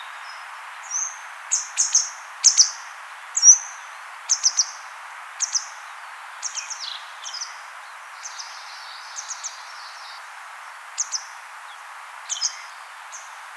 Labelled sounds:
Grey Wagtail (Motacilla cinerea)
- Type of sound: call
- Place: Rechka Mishiha village at Baikal Ringing Station, Tankhoy, Irkutsk, Russian Federation
- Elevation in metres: 461
- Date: 2018-05-27 06:36